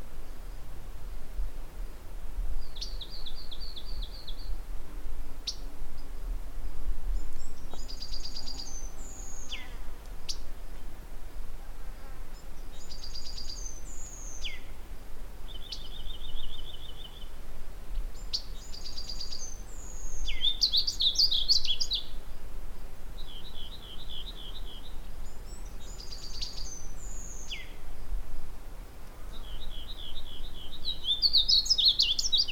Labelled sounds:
Painted Bunting (Passerina ciris)